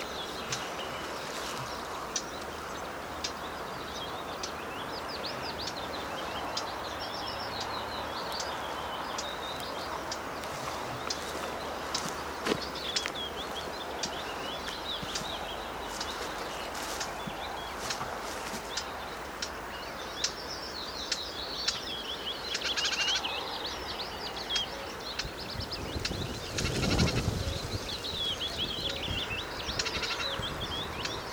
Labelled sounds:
Lesser Whitethroat (Curruca curruca)
- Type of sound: call